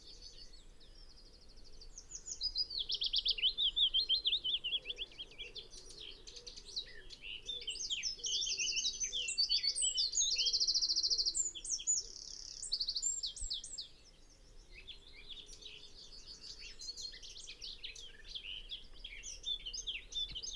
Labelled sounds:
Willow Warbler (Phylloscopus trochilus)
- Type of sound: song
- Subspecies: trochilus
- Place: Ryedale District (near West Lutton), North Yorkshire, England, United Kingdom
- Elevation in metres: 100
- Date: 2022-05-07 06:07